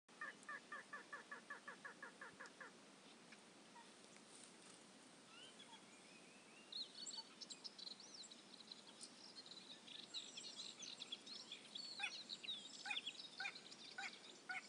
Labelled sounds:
Little Crake (Zapornia parva)
- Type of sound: song
- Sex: male
- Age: adult
- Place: Yeşilhisar, Kayseri, Turkey
- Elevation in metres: 1100
- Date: 2021-06-09 09:00